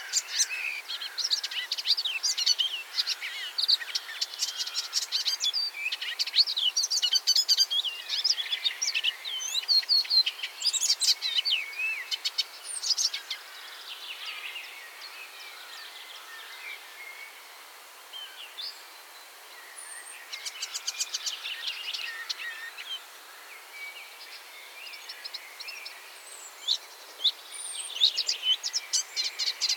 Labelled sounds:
Icterine Warbler (Hippolais icterina)
- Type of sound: song